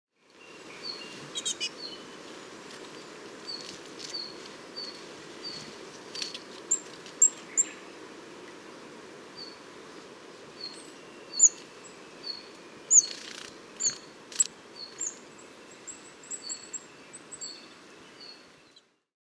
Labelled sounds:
Willow Tit (Poecile montanus)
- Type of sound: call
- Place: Oketo Lake forest, Hokkaido, Japan
- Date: 2015-06-01 15:30